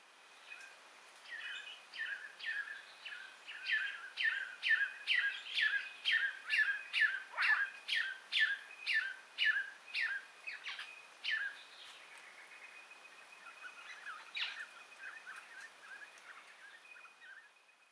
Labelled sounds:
Grey-headed Bristlebill (Bleda canicapillus)
- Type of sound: call
- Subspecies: canicapillus
- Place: Forêt de la Lama, Benin
- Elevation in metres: 70
- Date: 2016-12-04 10:30